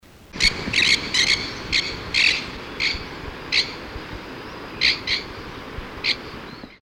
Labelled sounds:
Maroon-tailed Parakeet (Pyrrhura melanura)
- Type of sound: flight call
- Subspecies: souancei
- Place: Napo: km 11.6 Narupa-Loreto road, Ecuador
- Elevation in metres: 1350
- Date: 1991-12-16 8:30